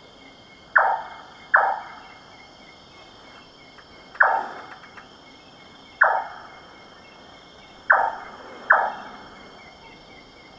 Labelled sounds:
Large-tailed Nightjar (Caprimulgus macrurus)
- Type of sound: song